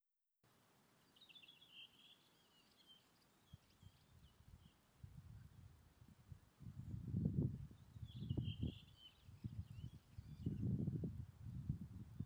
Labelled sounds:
Redwing (Turdus iliacus)
- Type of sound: song
- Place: Kjelleren, Svartorseter, Oslo, Norway
- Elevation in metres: 340
- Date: 2024-04-13 16:00